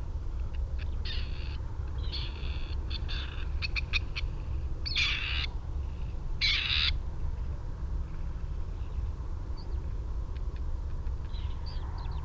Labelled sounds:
Grey Partridge (Perdix perdix)
- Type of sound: call